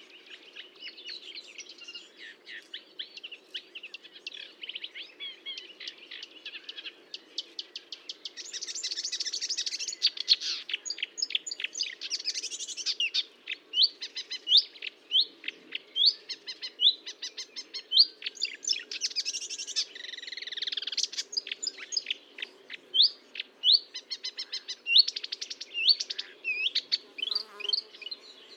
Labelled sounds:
Marsh Warbler (Acrocephalus palustris)
- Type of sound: song